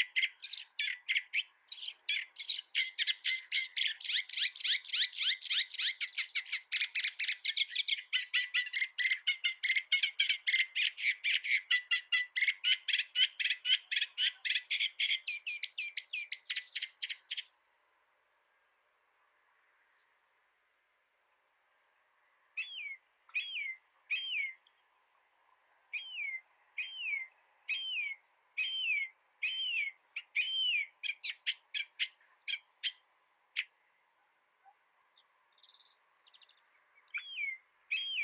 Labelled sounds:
Eurasian Reed Warbler (Acrocephalus scirpaceus)
- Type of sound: song